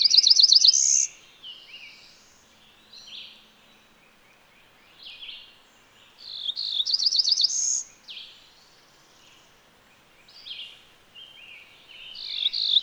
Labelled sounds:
Cerulean Warbler (Setophaga cerulea)
- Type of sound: song